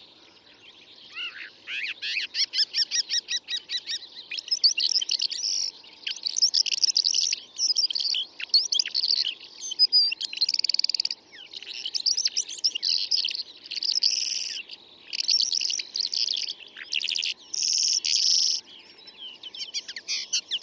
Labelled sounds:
Calandra Lark (Melanocorypha calandra)